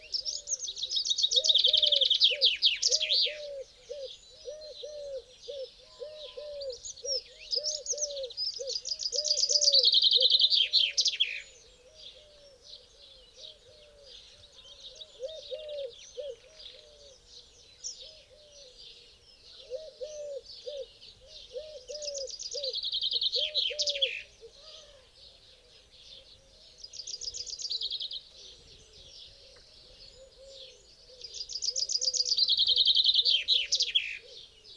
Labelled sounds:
Common Chaffinch (Fringilla coelebs)
- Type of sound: song
- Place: Ryedale District (near Helperthorpe), North Yorkshire, England, United Kingdom
- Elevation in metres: 80
- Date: 2017-04-22 05:36